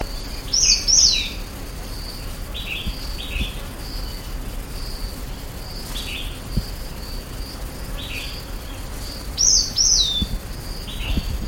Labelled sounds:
Hume's Leaf Warbler (Phylloscopus humei)
- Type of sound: call
- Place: Hong Kong, China
- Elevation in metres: 200
- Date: 2020-11-08 13:00